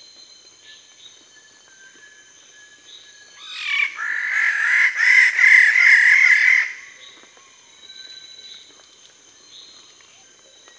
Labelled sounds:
Standardwing (Semioptera wallacii)
- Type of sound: song